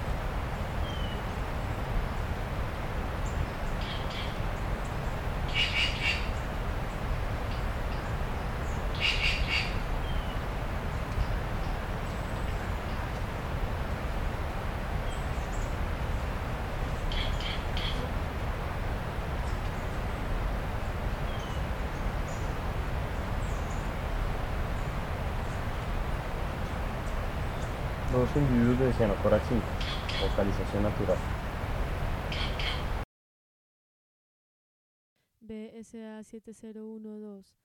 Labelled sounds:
Inca Jay (Cyanocorax yncas)